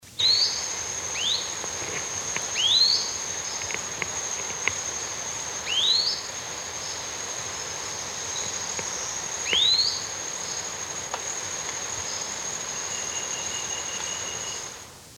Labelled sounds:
Long-tailed Tyrant (Colonia colonus)
- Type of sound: call
- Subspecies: leuconota
- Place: Esmeraldas: El Placer, Ecuador
- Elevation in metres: 670
- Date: 1984-07-05